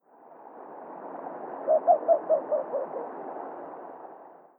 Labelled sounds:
White-throated Tapaculo (Scelorchilus albicollis)
- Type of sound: song
- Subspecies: albicollis
- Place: G-21 -- Curva 20, Chile
- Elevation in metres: 1900
- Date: 2019-08-25 11:30